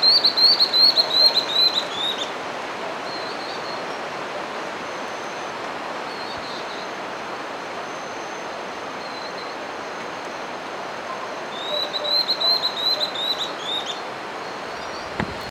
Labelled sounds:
Spotted Antbird (Hylophylax naevioides)
- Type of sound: song